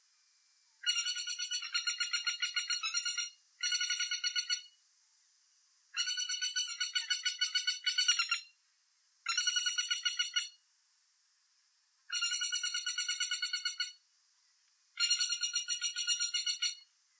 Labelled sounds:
Greater Flameback (Chrysocolaptes guttacristatus)
- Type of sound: call
- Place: Tmat Boey, Preah Vihear Province, Cambodia
- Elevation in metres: 70
- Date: 2015-03-04 15:00